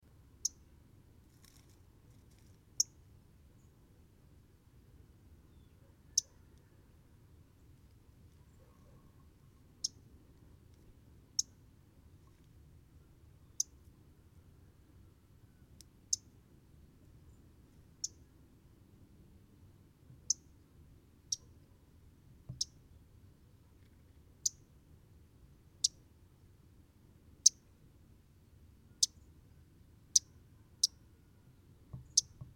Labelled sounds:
MacGillivray's Warbler (Geothlypis tolmiei)
- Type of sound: call
- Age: adult
- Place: Volcán El Pino, Mexico
- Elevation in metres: 2700
- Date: 2021-10-02 08:30